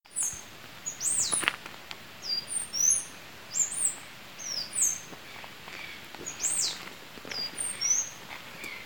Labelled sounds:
Grey-browed Brushfinch (Arremon assimilis)
- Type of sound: song
- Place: Ventanas Jardín Antioquia, Colombia
- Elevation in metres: 2900
- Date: 2018-04-11 12:00